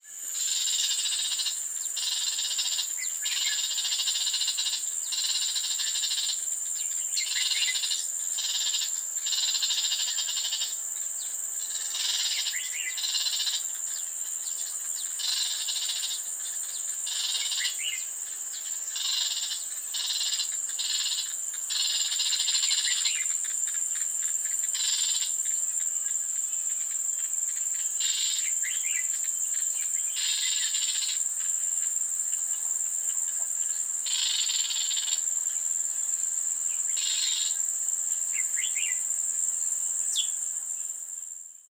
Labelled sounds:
Oriental Reed Warbler (Acrocephalus orientalis)
- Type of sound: alarm call, call
- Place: Singapore Kranji Marshes, Singapore
- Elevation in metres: 0
- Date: 2024-02-25 09:30